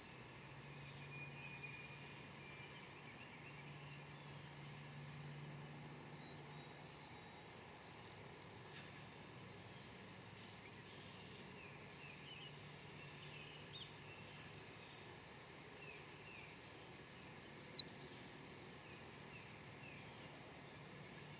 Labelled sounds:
Grasshopper Sparrow (Ammodramus savannarum)
- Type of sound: song